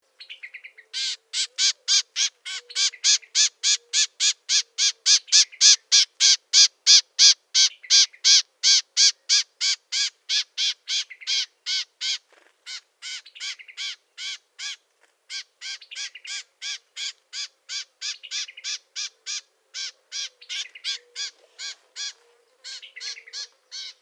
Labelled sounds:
White-eyed Vireo (Vireo griseus)
- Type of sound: call
- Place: near Rocksprings, Edwards Co., Texas, United States
- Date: 2009-05-29 18:30
- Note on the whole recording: scolding call from a very agitated bird; I suspect I was near a nest or young